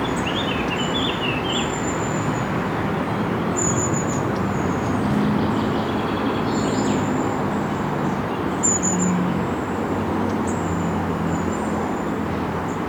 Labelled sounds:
Long-tailed Tit (Aegithalos caudatus)
- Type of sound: call